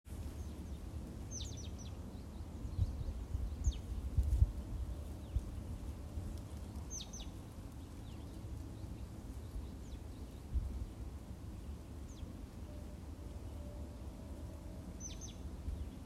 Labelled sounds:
Mountain Bulbul (Ixos mcclellandii)
- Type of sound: call
- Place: Licun, Guiyang, Guizhou, China
- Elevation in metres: 1200
- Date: 2022-03-02 10:20